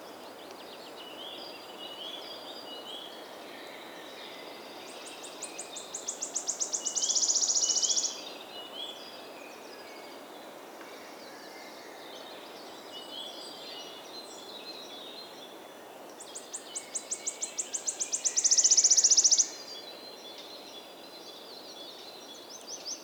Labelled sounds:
Wood Warbler (Phylloscopus sibilatrix)
- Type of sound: song